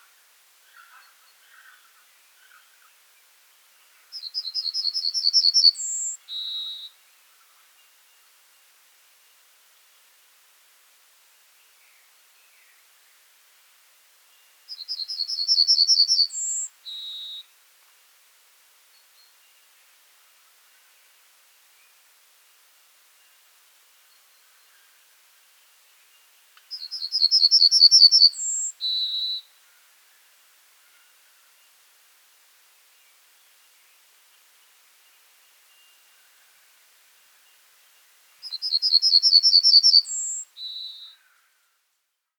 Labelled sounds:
Yellowhammer (Emberiza citrinella)
- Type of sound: song